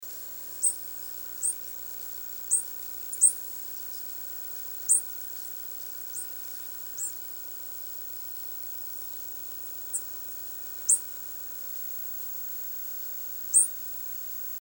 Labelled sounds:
Volcano Junco (Junco vulcani)
- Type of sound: call
- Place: Antenna road, Cerro de la Muerte, San José, Costa Rica
- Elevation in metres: 3500
- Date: 2019-02-14